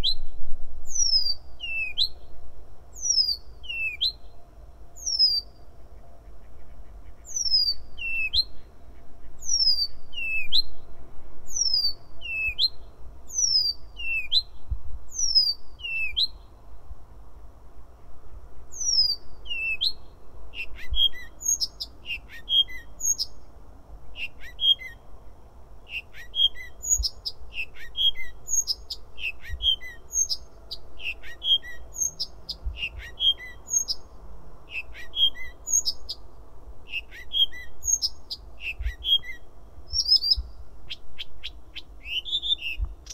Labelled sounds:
Blyth's Reed Warbler (Acrocephalus dumetorum)